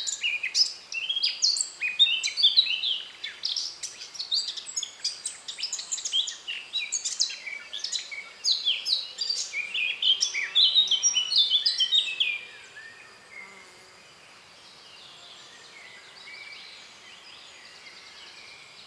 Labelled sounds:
Eurasian Blackcap (Sylvia atricapilla)
- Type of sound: song